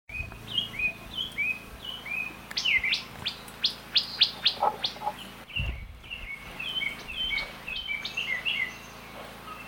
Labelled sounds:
African Thrush (Turdus pelios)
- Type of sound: masl approx song
- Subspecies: centralis
- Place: Kakamega Forest, Kenya
- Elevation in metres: 1600
- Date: 2023-04-13 13:30